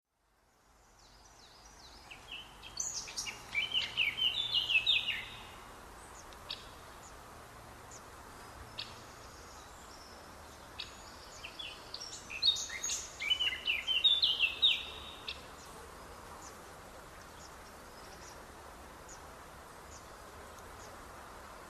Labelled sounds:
Eurasian Blackcap (Sylvia atricapilla)
- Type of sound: song
- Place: Sítio de Cabanas, São Vicente, Braga, Braga, Portugal
- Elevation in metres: 150
- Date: 2017-06-16 12:16